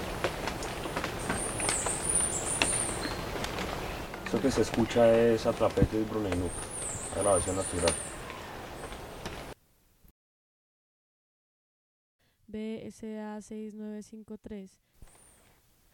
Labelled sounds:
Chestnut-capped Brushfinch (Arremon brunneinucha)